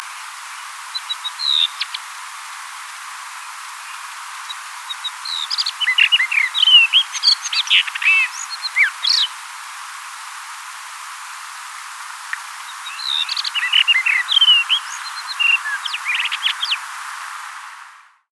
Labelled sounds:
Common Rock Thrush (Monticola saxatilis)
- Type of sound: song
- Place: Rüschegg, Schwarzenburg District, Canton of Bern, Switzerland
- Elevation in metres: 2000
- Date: 2014-05-20 08:00
- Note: flight song